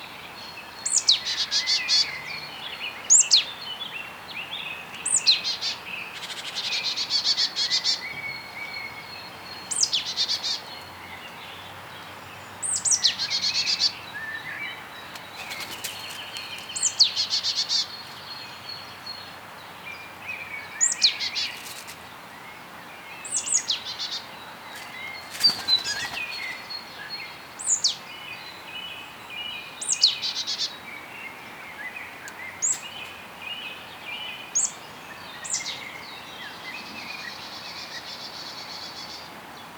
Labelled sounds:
Marsh Tit (Poecile palustris)
- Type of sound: alarm call
- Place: Gemeinde Schlins (near Schlins), Feldkirch, Vorarlberg, Austria
- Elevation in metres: 550
- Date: 2021-04-11 19:30
- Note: from recording in our beautiful natural garden at the edge of woodland, ZOOM H4n Pro + NTG1 on a tripode next to an old flowering fruit tree ("Mirabellenbaum"), on a beautiful spring day, in the afternoon a bit windy, from time to time watching the birds from our balcony